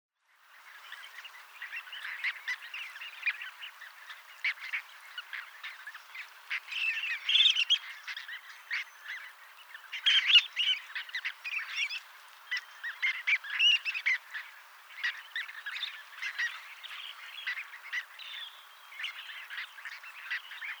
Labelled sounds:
Dunlin (Calidris alpina)
- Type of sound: call
- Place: Black Point Wildlife Drive, Merritt Island NWR, Florida, United States
- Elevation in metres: 0
- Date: 2013-12-17 08:51
- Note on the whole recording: about fifty feeding nearby birds and more further, in shallow water